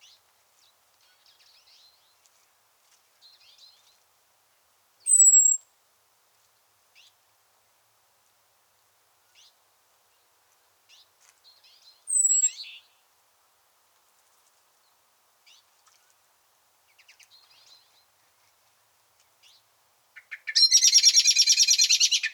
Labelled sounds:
Common Blackbird (Turdus merula)